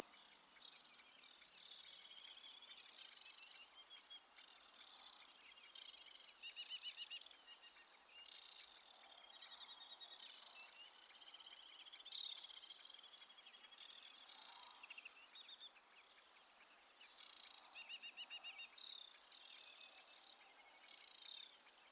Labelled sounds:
Common Grasshopper Warbler (Locustella naevia)
- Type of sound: song
- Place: Lawki Swamp, Biebrza NP, Gm. Trzcianne, moniecki, podlaskie, Poland
- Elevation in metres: 100
- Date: 2020-06-21 21:15